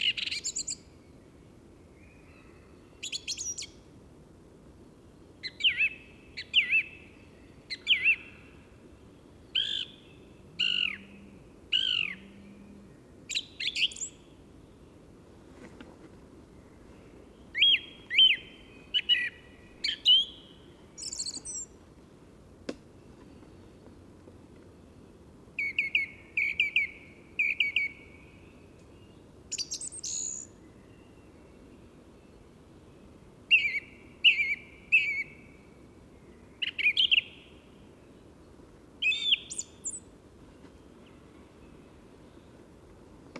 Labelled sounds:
Song Thrush (Turdus philomelos)
- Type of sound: song